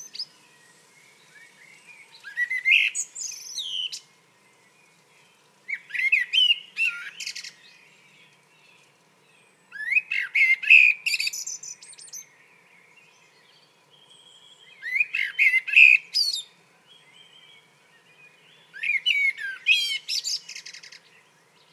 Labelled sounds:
Common Blackbird (Turdus merula)
- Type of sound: song